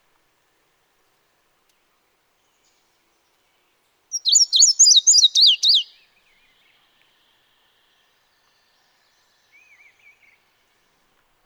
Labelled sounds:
Indigo Bunting (Passerina cyanea)
- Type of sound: song